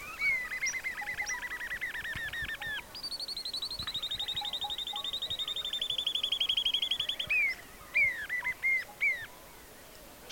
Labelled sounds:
Common Babbler (Argya caudata)
- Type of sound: song
- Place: Luna, Kutch, Gujarat, India
- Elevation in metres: 0
- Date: 2012-02-20 08:15